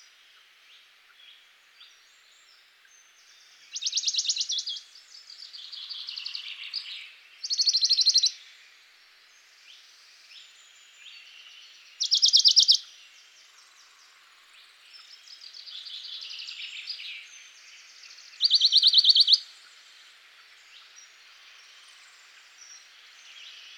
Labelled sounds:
Western Bonelli's Warbler (Phylloscopus bonelli)
- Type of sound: song